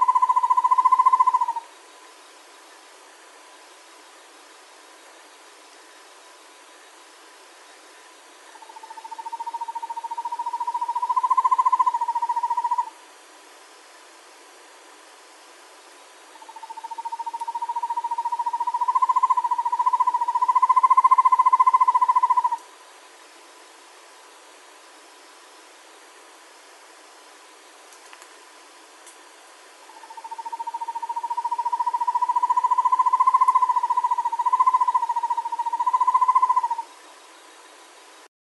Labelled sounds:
Buff-fronted Owl (Aegolius harrisii)
- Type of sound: song